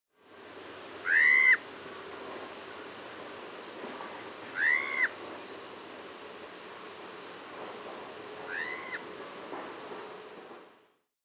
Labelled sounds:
Lidth's Jay (Garrulus lidthi)